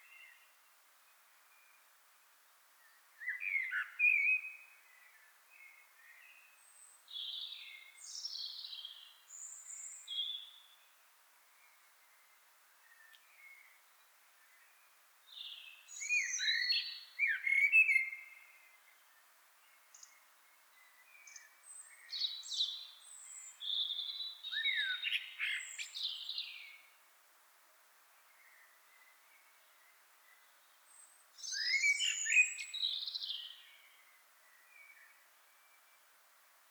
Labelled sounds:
Common Blackbird (Turdus merula)
- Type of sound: dawn song